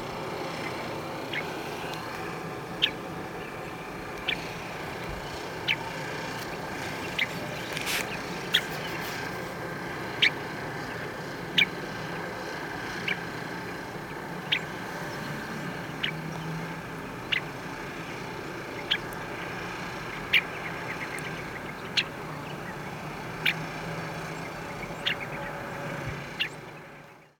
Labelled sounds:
Western Meadowlark (Sturnella neglecta)
- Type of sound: call